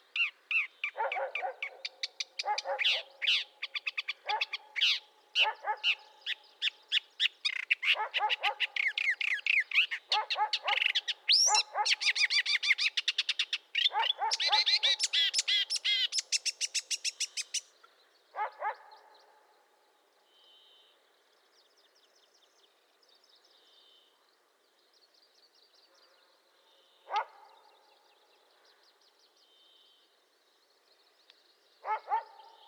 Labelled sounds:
Thick-billed Warbler (Arundinax aedon)
- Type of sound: song